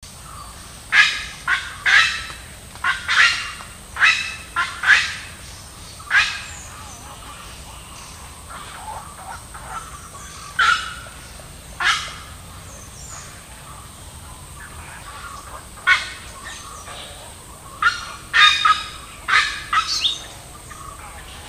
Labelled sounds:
Grey Heron (Ardea cinerea)
- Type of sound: Calls in a heronry
- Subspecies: cinerea
- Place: Kumarakom Bird Reserve, Kerala, India
- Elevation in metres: 0
- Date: 2006-02-10